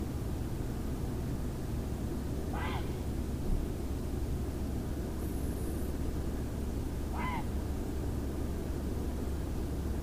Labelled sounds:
Grey Heron (Ardea cinerea)
- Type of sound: call
- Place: 's-Gravenzande, Westland, Zuid-Holland, Netherlands
- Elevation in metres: 0
- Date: 2021-06-13 02:39